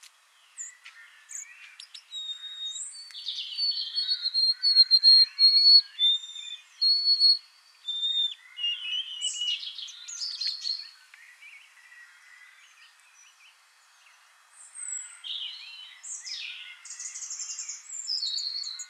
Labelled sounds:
White-throated Sparrow (Zonotrichia albicollis)
- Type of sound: song